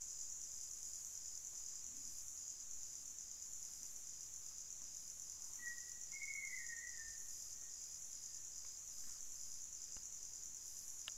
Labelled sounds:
Black-faced Antthrush (Formicarius analis)
- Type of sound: song
- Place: Ocaya, Orellana, Ecuador
- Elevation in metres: 220
- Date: 2014-07-26 10:00